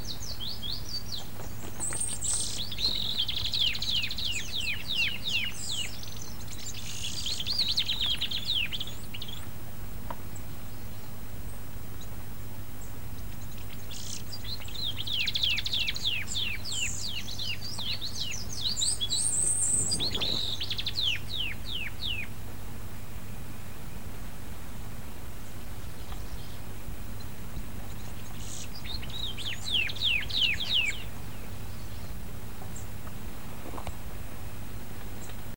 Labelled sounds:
Slaty Brushfinch (Atlapetes schistaceus)
- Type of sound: Song